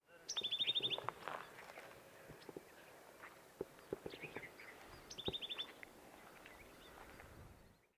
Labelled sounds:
White-naped Tit (Machlolophus nuchalis)
- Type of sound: song?
- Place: Hill above Rampar Village, India
- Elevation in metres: 220
- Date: 2020-02-08 09:00
- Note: Pair feeding in acacias; two short snatches of song(?)